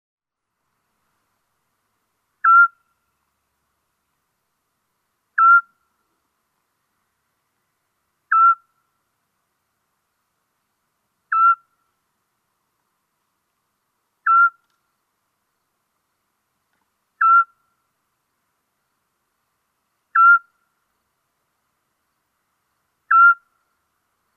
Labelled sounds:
Eurasian Scops Owl (Otus scops)
- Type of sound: song
- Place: Route de Lessive (near Rochefort), Namur, Wallonie, Belgium
- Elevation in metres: 150
- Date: 2021-06-01 23:30